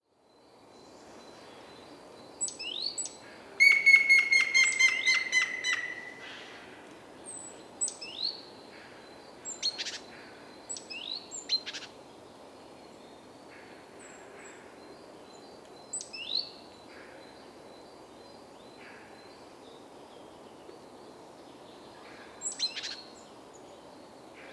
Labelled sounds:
Grey-headed Woodpecker (Picus canus)
- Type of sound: song
- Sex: male
- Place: ROD Browarnik (near Tychy), Tychy, śląskie, Poland
- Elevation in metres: 260
- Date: 2021-02-21 10:06
- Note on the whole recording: The same bird as XC623112. Mixed forest, ME 66, ZOOM H5